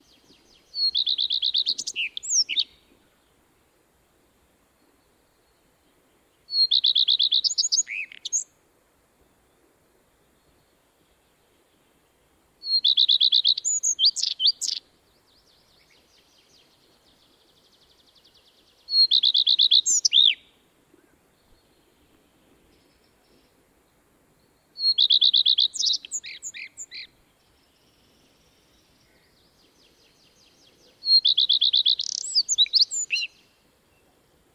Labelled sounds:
Common Redstart (Phoenicurus phoenicurus)
- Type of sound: song
- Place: Dolní Morava, Ústí nad Orlicí District, Pardubice Region, Czech Republic
- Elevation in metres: 1280
- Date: 2015-05-09 10:20
- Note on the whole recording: Kralicky Sneznik Mts., ridge betwen Susina Mt. a Podbelka Mt., spruce forest